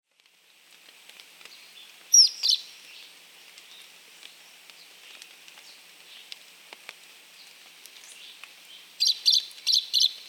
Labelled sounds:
Social Flycatcher (Myiozetetes similis)
- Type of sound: call
- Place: ARCC, Madre de Dios, Peru
- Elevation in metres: 240
- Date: 2013-02-22 10:22